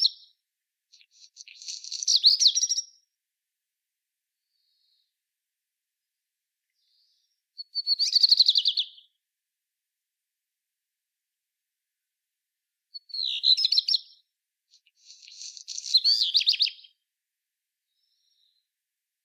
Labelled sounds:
Black Redstart (Phoenicurus ochruros)
- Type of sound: song